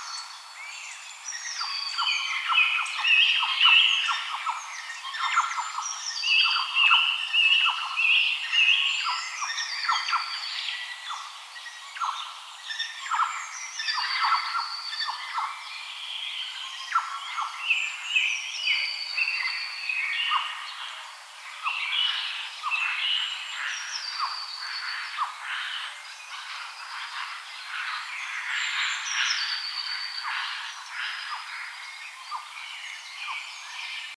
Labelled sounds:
Eurasian Jay (Garrulus glandarius)
- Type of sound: spring calls